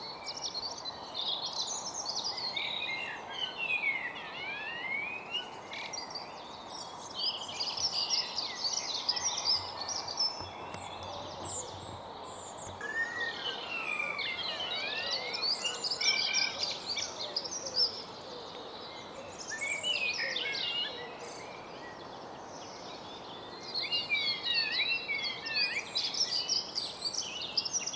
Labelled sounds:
Common Blackbird (Turdus merula)